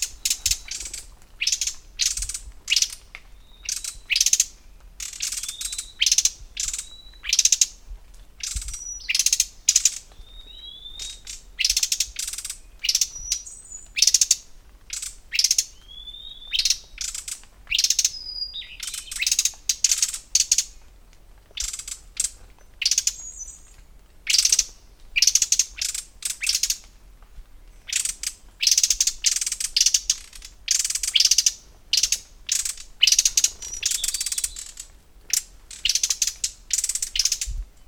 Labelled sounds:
Grey-breasted Wood Wren (Henicorhina leucophrys)